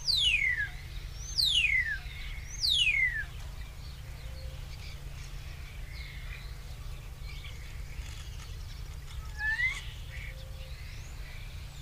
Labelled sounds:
Spotless Starling (Sturnus unicolor)